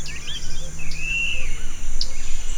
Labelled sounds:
Yellow-bellied Elaenia (Elaenia flavogaster)
- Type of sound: call
- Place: Monkey Bay Wildlife Sanctuary, Belize
- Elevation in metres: 30
- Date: 2023-04-26 07:26